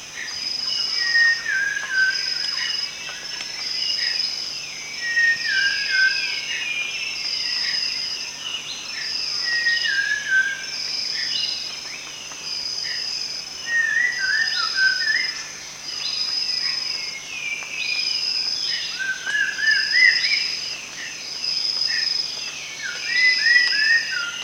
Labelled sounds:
Rufous-tailed Shama (Copsychus pyrropygus)
- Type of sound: song